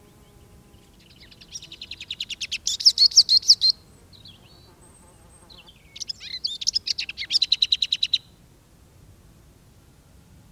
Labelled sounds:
Lesser Whitethroat (Curruca curruca)
- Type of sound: song
- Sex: male
- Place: Arrondissement de Castellane (near Vergons), Alpes-de-Haute-Provence, Provence-Alpes-Côte d'Azur, France
- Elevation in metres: 1700
- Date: 2022-05-13 09:26